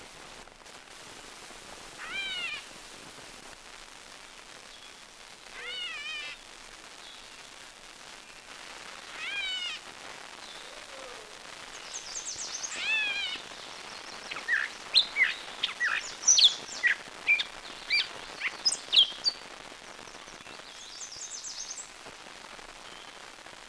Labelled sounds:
Grey Catbird (Dumetella carolinensis)